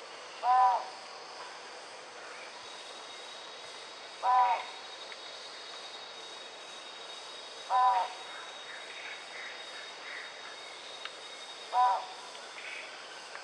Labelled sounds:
Broad-billed Motmot (Electron platyrhynchum)